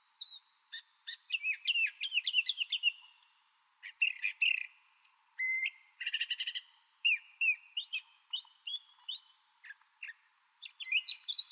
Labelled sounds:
Crissal Thrasher (Toxostoma crissale)
- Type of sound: song